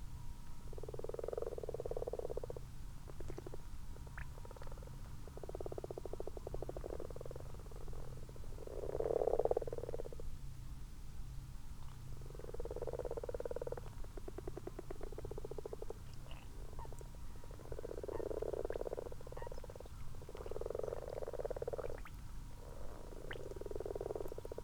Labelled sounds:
Common Frog (Rana temporaria)
- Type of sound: advertisement call